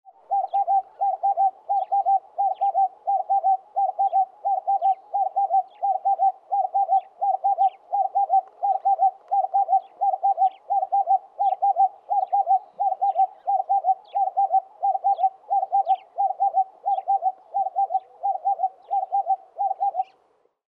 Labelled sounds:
Vinaceous Dove (Streptopelia vinacea)
- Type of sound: song
- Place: Jemma Valley, Ethiopia
- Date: 2015-12-01 15:00